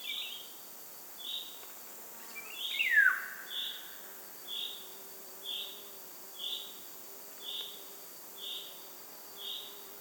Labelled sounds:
Eurasian Golden Oriole (Oriolus oriolus)